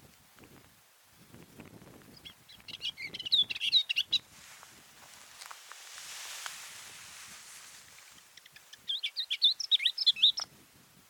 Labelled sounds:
Lesser Whitethroat (Curruca curruca)
- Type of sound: song